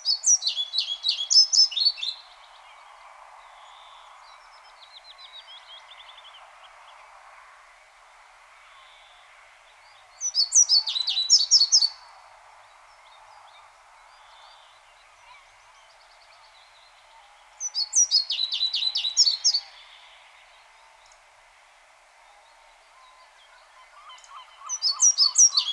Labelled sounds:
European Pied Flycatcher (Ficedula hypoleuca)